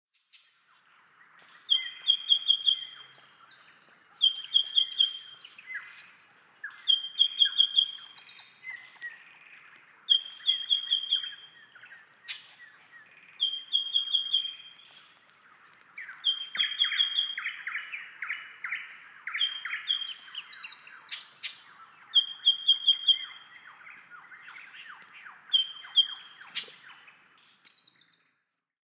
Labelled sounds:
Eastern Yellow Robin (Eopsaltria australis)
- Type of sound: call
- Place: Dunn's Swamp, Wollemi National Park, New South Wales, Australia
- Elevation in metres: 650
- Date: 2020-06-30 06:30